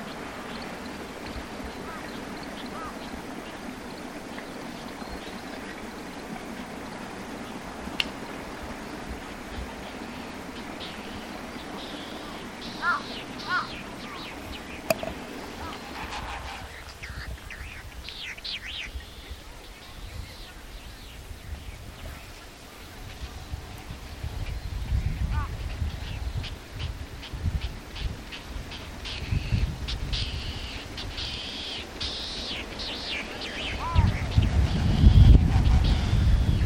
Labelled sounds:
Latham's Snipe (Gallinago hardwickii)
- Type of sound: call
- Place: Nemuro City Meiji Park, Hokkaido, Japan
- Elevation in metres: 40
- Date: 2012-05-23
- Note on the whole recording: The snipe was calling while doing a display flight above us. Some of the sounds it made appeared to be produced by its wings when it was near the bottom of a dive, but most of the sounds were vocalizations, which we could tell because I saw the bird moving its beak while I was listening. We saw the bird well. Its distance varied considerably during the duration of the recording and that accounts for dramatic differences in the volume